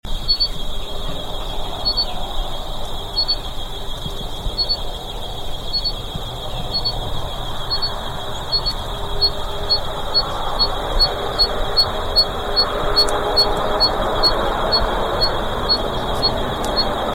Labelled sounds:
Dwarf Tinamou (Taoniscus nanus)
- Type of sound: song
- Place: Pedra do urubú- BR 040 - Cristalina, Goiás., Brazil
- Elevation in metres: 1
- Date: 2009-07-29 19:30
- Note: Provavelmente esta vocalização deve ser de um indivíduo juvenil que se encontrava ao lado de um adulto(macho) dormindo numa pequena depressão no solo entre capim braquarinha( Brachiaria decumbens ) estavam tão proximos da rodovia que se ouve o barulho dos comboios de caminhões seguindo para Minas Gerais